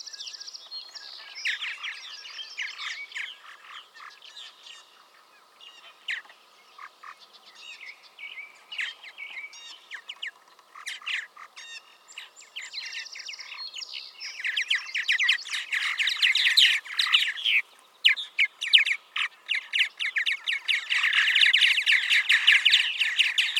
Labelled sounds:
Purple Martin (Progne subis)